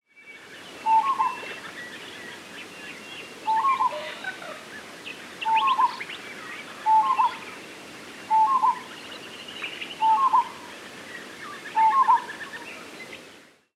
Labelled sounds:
Peaceful Dove (Geopelia placida)
- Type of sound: song
- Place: Mount Wood Homestead area, Sturt NP, New South Wales, Australia
- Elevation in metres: 130
- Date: 2020-08-28 09:00